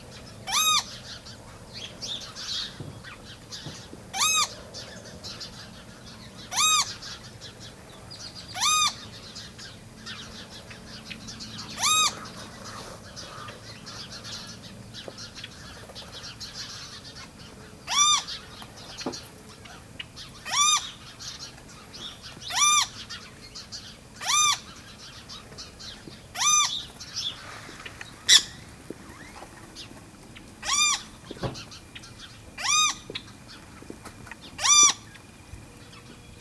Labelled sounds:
Great Kiskadee (Pitangus sulphuratus)
- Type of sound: call